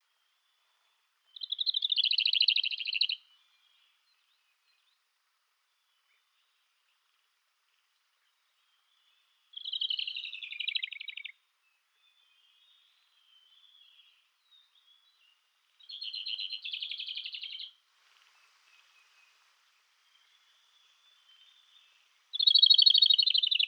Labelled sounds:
Rufous-tailed Robin (Larvivora sibilans)
- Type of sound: song
- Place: Shang Rao Shi, Jiang Xi Sheng, China
- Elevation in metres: 80
- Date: 2005-04-24 06:30
- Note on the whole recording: Low-intensity song. Dense evergreen secondary woodland with shrub understorey. Normalised, 24dB HP 1kHz